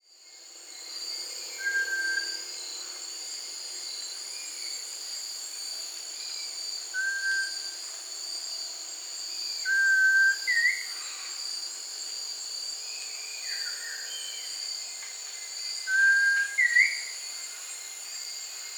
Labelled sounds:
Large Wren-Babbler (Turdinus macrodactylus)
- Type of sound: subsong
- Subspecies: macrodactylus
- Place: Jenut Muda, Taman Negara Pahang, Malaysia
- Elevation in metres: 80
- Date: 2023-08-28 17:30